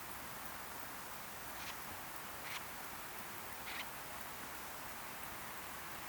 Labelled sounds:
Common Snipe (Gallinago gallinago)
- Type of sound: flight call, nocturnal flight call
- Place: Gif-sur-Yvette, Essonne, Île-de-France, France
- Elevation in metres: 60
- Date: 2020-12-08 17:30